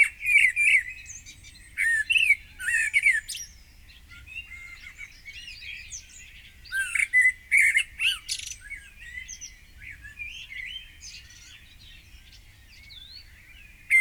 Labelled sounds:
Common Blackbird (Turdus merula)
- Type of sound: song